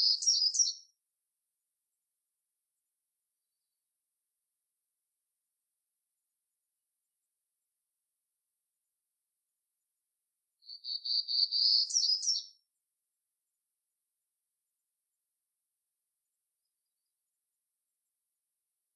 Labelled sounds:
Townsend's Warbler (Setophaga townsendi)
- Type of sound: song